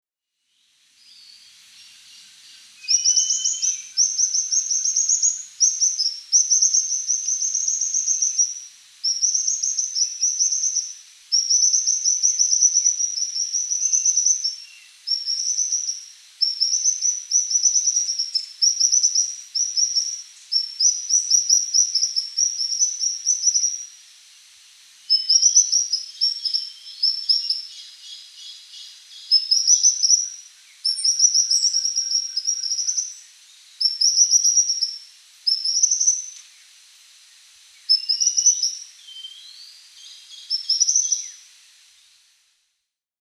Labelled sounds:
Tropical Kingbird (Tyrannus melancholicus)
- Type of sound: call
- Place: RNA El Paujil, Santander, Colombia
- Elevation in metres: 310
- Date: 2011-02-03 09:00